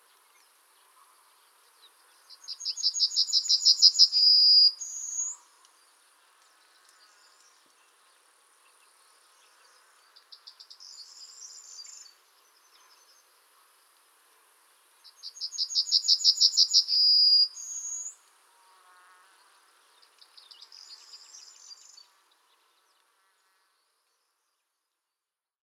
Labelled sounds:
Yellowhammer (Emberiza citrinella)
- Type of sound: song